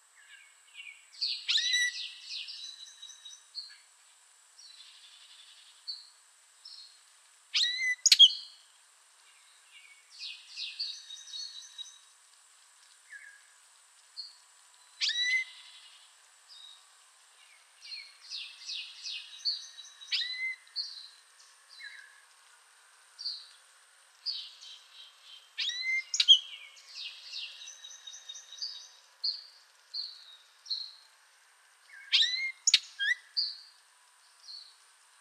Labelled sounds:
Hooded Oriole (Icterus cucullatus)